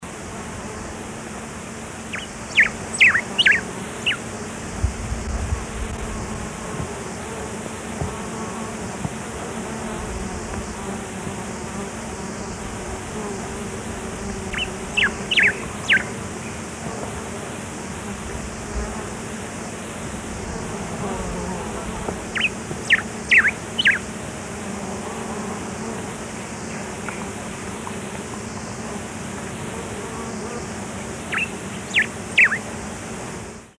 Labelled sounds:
Diuca Finch (Diuca diuca)
- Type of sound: song
- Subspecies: crassirostris
- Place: Potosí: Parinolqui Pampa, Bolivia
- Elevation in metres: 3100
- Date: 1995-04-07
- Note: Prosopis scrub. Ref.: NK CXIA 489-504